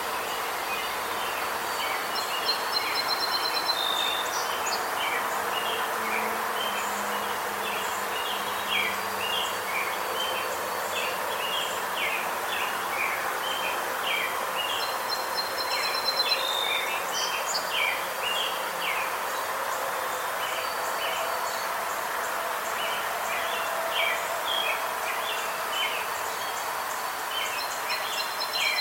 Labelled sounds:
Song Sparrow (Melospiza melodia)
- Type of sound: song